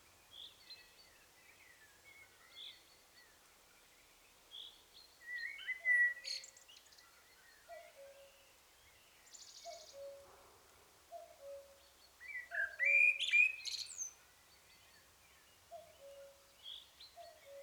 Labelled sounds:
Common Blackbird (Turdus merula)
- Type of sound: song